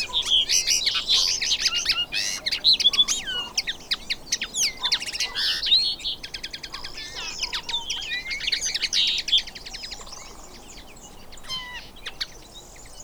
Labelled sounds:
Common Linnet (Linaria cannabina)